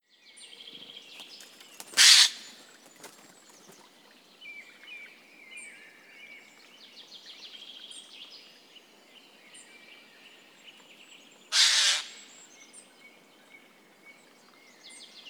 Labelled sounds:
Eurasian Jay (Garrulus glandarius)
- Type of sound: call
- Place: Sainte-Colombe-sur-Guette, Aude, Occitanie, France
- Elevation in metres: 1200
- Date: 2021-05-08 20:05
- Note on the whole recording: m10 + internal mics (right side only, I'm afraid my m10 is getting too old...)